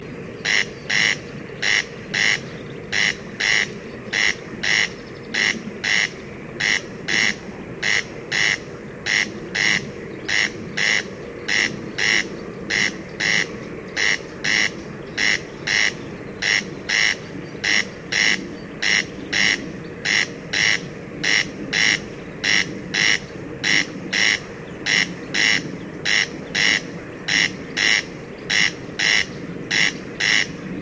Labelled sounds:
Corn Crake (Crex crex)
- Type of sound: call
- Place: Bemmel, Lingewaard, Gelderland, Netherlands
- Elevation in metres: 10
- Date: 2018-06-01 00:05